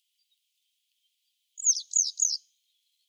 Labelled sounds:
Western Yellow Wagtail (Motacilla flava)
- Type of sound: call
- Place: Dahme-Spreewald (near Königs Wusterhausen), Brandenburg, Germany
- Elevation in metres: 50
- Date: 2023-08-27 08:37